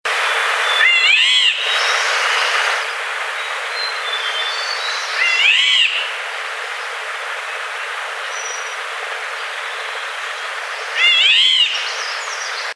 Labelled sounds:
Maroon Oriole (Oriolus traillii)
- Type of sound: call
- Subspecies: robinsoni
- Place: Ngoc Linh Nature Reserve, Đắk Glei District, Kon Tum, Vietnam
- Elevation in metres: 1900
- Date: 2023-03-12 07:00